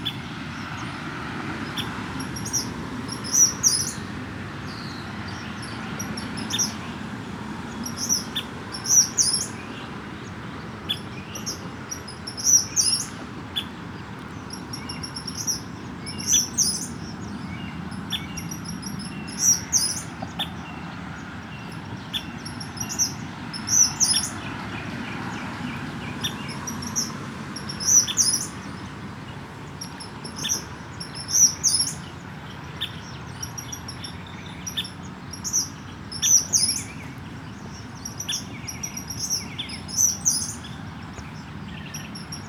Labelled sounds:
Scissor-tailed Flycatcher (Tyrannus forficatus)
- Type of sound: call